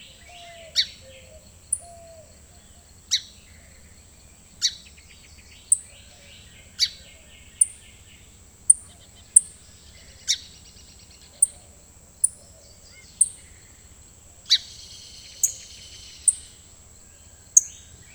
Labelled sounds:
Song Sparrow (Melospiza melodia)
- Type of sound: call